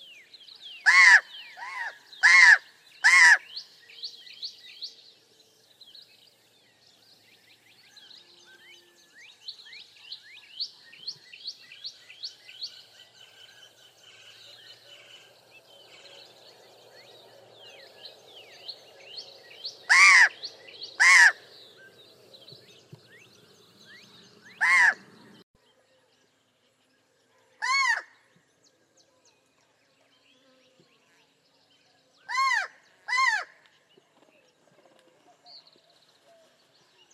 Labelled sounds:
Sinaloa Crow (Corvus sinaloae)
- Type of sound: call